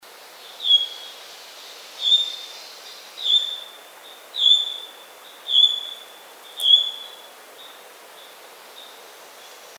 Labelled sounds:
Papuan King Parrot (Alisterus chloropterus)
- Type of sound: call
- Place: Kumul Lodge, Enga province, Papua New Guinea
- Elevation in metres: 2600
- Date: 2007-06-24 15:52
- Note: Originally uploaded as Grey-streaked Honeyeater Ptiloprora perstriata; see the forum discussion